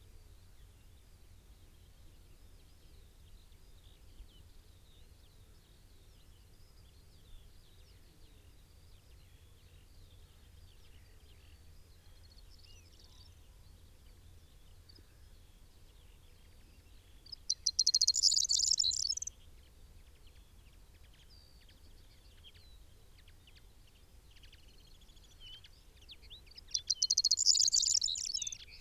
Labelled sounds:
Corn Bunting (Emberiza calandra)
- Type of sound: song